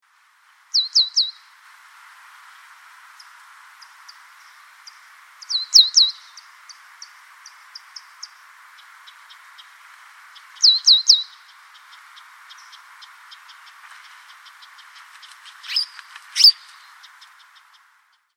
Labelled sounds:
African Pied Wagtail (Motacilla aguimp)
- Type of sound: call, flight call
- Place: Port Alfred, Eastern Cape, South Africa
- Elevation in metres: 0
- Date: 2017-05-15 14:21
- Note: Calling from pond area then flying off